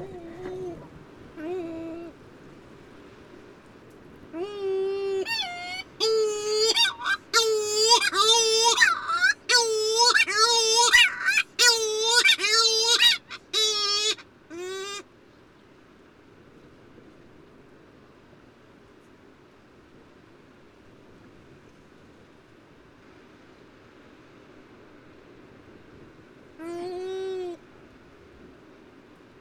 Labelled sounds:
Scopoli's Shearwater (Calonectris diomedea)
- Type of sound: song